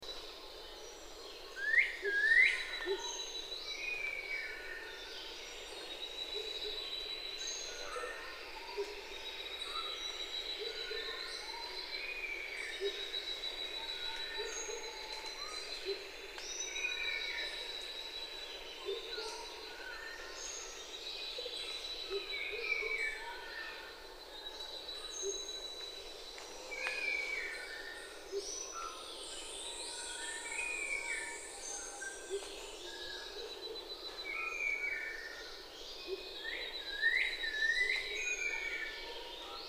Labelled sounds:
Northern Barred Woodcreeper (Dendrocolaptes sanctithomae)
- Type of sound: song
- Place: Puntarenas, Costa Rica
- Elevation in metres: 1400
- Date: 2013-05-30 05:25